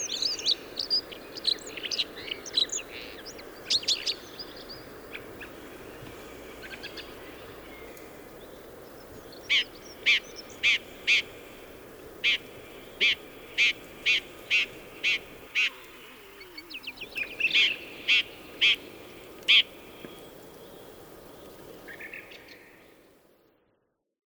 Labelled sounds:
Red-backed Shrike (Lanius collurio)